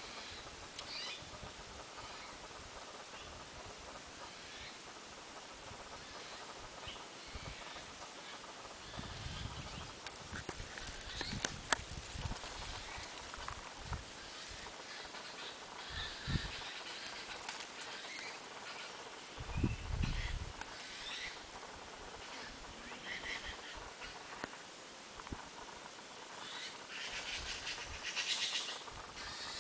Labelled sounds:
Red-billed Blue Magpie (Urocissa erythroryncha)
- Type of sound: call
- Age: juvenile
- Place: Yaan Shi, Sichuan Sheng, China
- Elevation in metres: 1300
- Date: 2015-06-23 15:30
- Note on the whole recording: fledged young birds with parents, in canopy